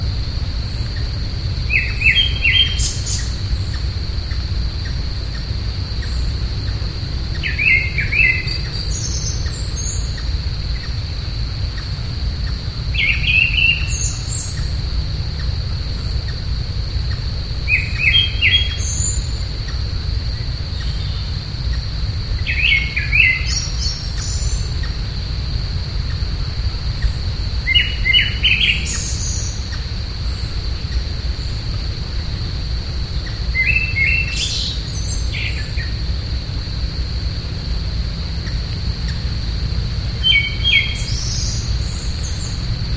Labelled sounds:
Japanese Thrush (Turdus cardis)
- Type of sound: song
- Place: Hunan province Yueyang Dong Ting Lake, China
- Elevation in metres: 30
- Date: 2011-06-23 7:00